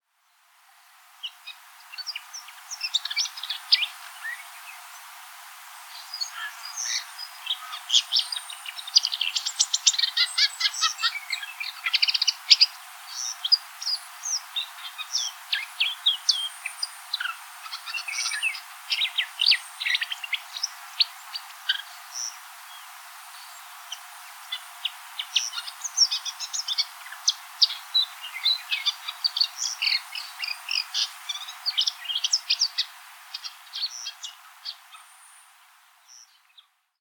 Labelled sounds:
Marsh Warbler (Acrocephalus palustris)
- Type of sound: song
- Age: adult
- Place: City of Matlosana (near Klerksdorp), Southern DC, North West, South Africa
- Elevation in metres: 1300
- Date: 2021-01-17 16:30
- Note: Calling from dense weed cover some distance from nearest stream